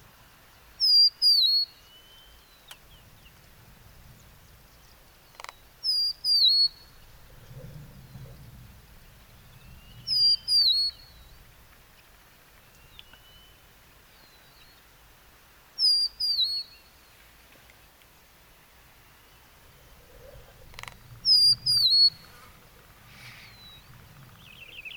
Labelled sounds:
Rufous-naped Lark (Mirafra africana)
- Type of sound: song